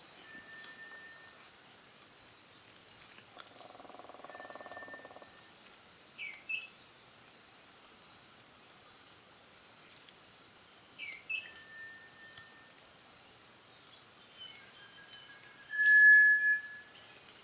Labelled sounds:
Cinereous Tinamou (Crypturellus cinereus)
- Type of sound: song